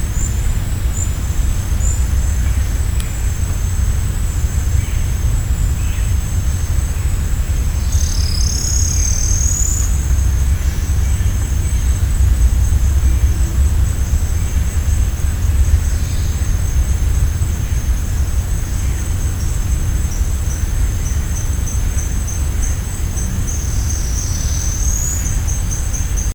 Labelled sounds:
Golden-crowned Spadebill (Platyrinchus coronatus)
- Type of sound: song